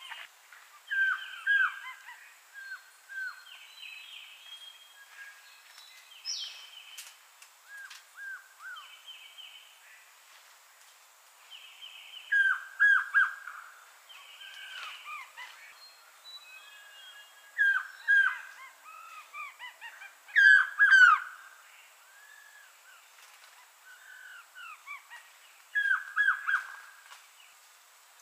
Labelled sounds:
Collared Trogon (Trogon collaris)